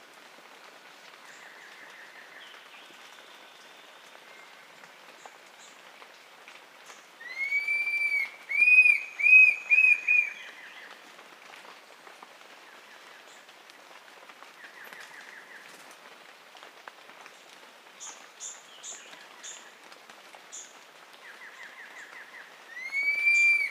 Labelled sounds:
Tufted Antshrike (Mackenziaena severa)
- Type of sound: song